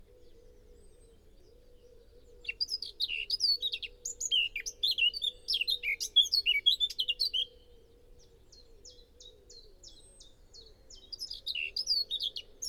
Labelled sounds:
Eurasian Blackcap (Sylvia atricapilla)
- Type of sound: song
- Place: Ryedale District (near Helperthorpe), North Yorkshire, England, United Kingdom
- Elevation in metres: 80
- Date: 2016-07-04 06:21